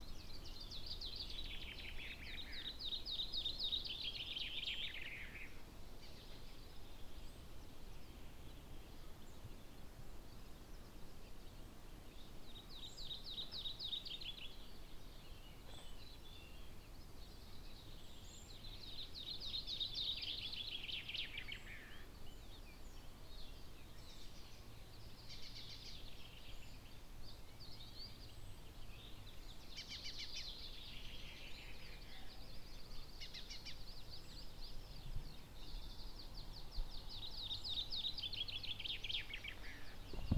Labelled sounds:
Common Chaffinch (Fringilla coelebs)
- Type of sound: song
- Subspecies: moreletti
- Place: Regatos_Alta, Portugal
- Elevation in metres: 300
- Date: 2023-04-06 10:53